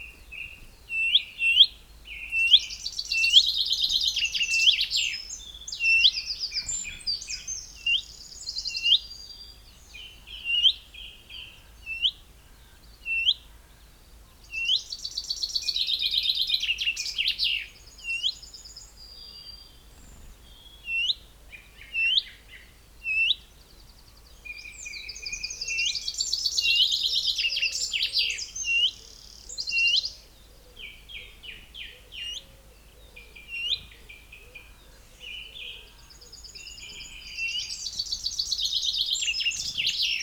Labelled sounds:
Willow Warbler (Phylloscopus trochilus)
- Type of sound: call
- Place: Ryedale District (near West Lutton), North Yorkshire, England, United Kingdom
- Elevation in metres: 100
- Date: 2016-06-25 06:11
- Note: Willow warbler call ... not filtered ... open lavalier mics clipped to clothes pegs ... fastened to branch ... recorded close to nest site ... background noise ... time edited